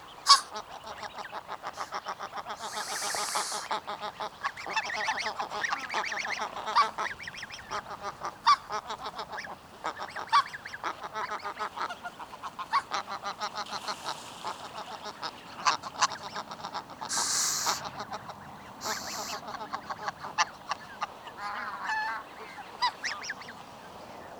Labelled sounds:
Greylag Goose (Anser anser)
- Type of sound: alarm call, begging call
- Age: juvenile
- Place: Blönduós, Northwestern Region, Iceland
- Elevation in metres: 0
- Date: 2018-07-25 10:00